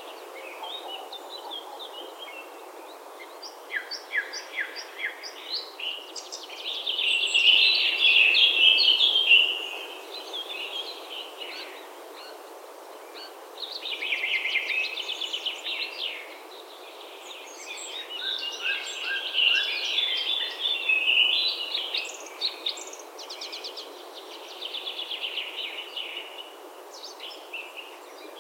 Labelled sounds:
Song Thrush (Turdus philomelos)
- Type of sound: song